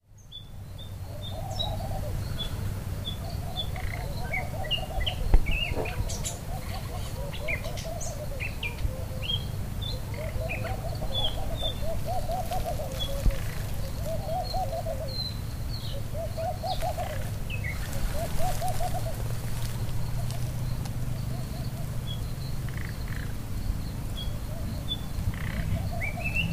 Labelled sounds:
Common Nightingale (Luscinia megarhynchos)
- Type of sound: song
- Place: Hilf - water treatment plant, Oman
- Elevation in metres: 10
- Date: 2014-10-06 09:00
- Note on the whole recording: Subsong from migrant in dense cover in a small orchard. Strong response to both Common and Thrush Nightingale playback!